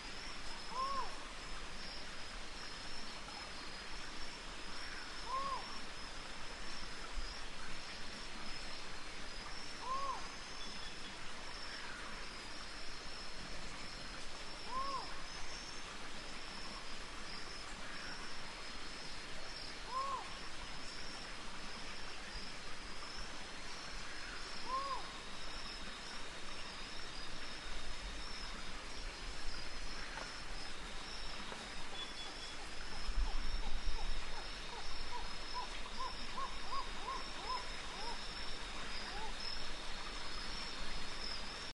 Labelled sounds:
Collared Forest Falcon (Micrastur semitorquatus)
- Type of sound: song